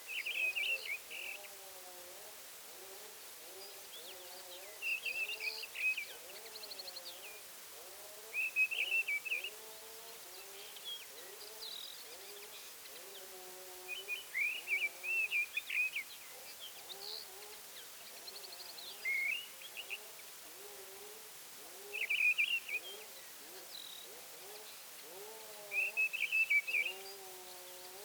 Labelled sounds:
Mistle Thrush (Turdus viscivorus)